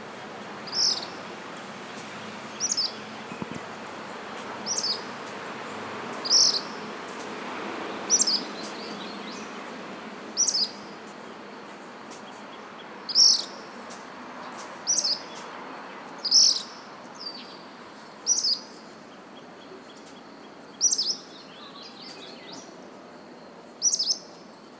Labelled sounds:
Black Phoebe (Sayornis nigricans)